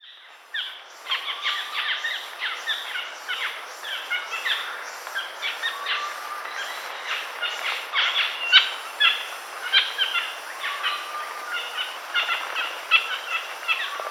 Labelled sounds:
Black Bulbul (Hypsipetes leucocephalus)
- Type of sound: call, song
- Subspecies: psaroides
- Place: Pothana, Annapurna (near Dhampus), Kaski, Gandaki Province, Nepal
- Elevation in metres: 2000
- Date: 2023-10-28 07:29